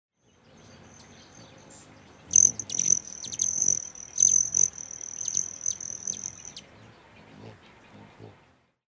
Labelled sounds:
Broad-tailed Hummingbird (Selasphorus platycercus)
- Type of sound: flight call
- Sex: male
- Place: Beatty's in Miller Canyon (near Hereford), Cochise Co, Arizona, United States
- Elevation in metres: 1800
- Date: 2013-04-24 15:07